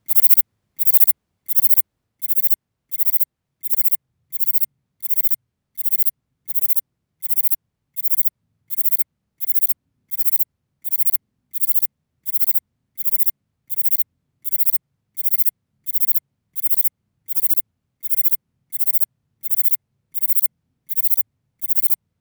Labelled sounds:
Platycleis intermedia
- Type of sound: calling song
- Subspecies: microniseos
- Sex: male
- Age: adult
- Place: Rhodos, coastal area 10 km NNW of Kattavia, 2007-06-06 loc4, Greece
- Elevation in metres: 10
- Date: 2007-06-07 03:01
- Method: studio recording
- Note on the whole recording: coll.RK